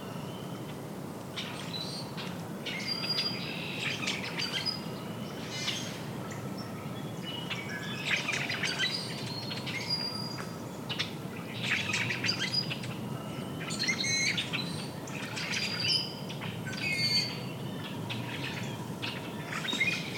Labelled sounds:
Rusty Blackbird (Euphagus carolinus)